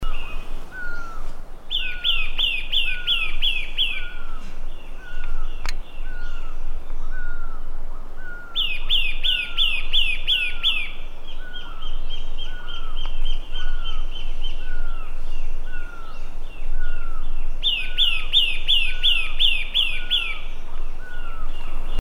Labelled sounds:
Himalayan Cutia (Cutia nipalensis)
- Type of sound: song
- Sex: male
- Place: Eaglenest Wildlife Sanctuary, Arunachal Pradesh, India
- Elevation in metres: 1300
- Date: 2011-04-21 13:30